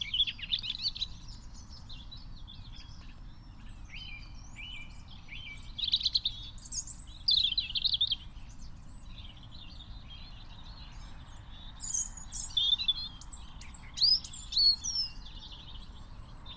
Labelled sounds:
European Robin (Erithacus rubecula)
- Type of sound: song